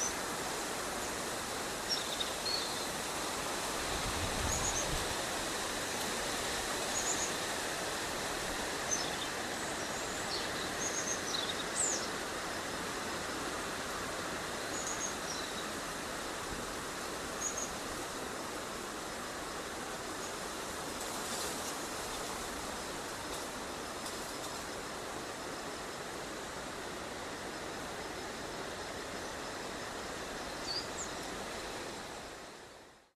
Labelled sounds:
European Crested Tit (Lophophanes cristatus)
- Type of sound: begging call